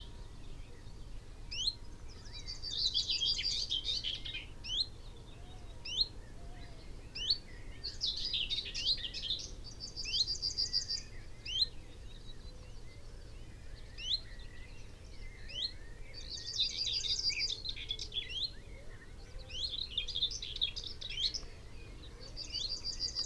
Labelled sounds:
Common Chiffchaff (Phylloscopus collybita)
- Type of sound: call
- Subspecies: collybita
- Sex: female
- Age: adult
- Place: Ryedale District (near Helperthorpe), North Yorkshire, England, United Kingdom
- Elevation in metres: 80
- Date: 2022-06-04 05:23
- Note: Chiffchaff call ... xlr SASS on tripod to Zoom H5 ... unedited ... background noise ... female visiting nest with food